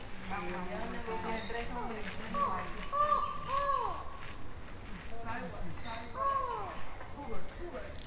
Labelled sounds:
Collared Forest Falcon (Micrastur semitorquatus)
- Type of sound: song
- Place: Guirá Oga, Puerto Iguazú, Misiónes, Argentina
- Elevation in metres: 240
- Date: 2022-12-08 04:48
- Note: 16:48pm - Individuo salvaje cantando en el dosel de la selva que protege el Centro de rehabilitación Güira Oga. Hay voces humanas ensuciando un poco la grabación. Wild bird singing in the jungle canopy that protects the Güira Oga Rehabilitation Center. There are human voices littering the recording